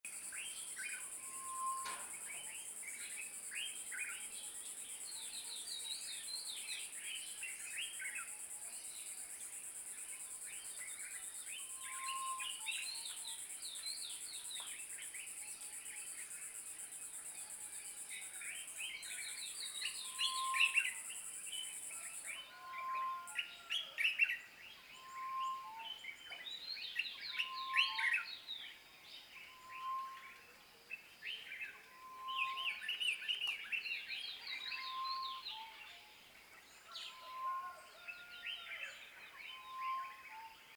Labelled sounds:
Tropical Boubou (Laniarius major)
- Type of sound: song
- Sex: male
- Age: adult
- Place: Mbam et Djerem National Park, WCS headquarters, Cameroon
- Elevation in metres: 850
- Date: 2019-03-13 06:00
- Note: Same male as XC530247, but ten minutes later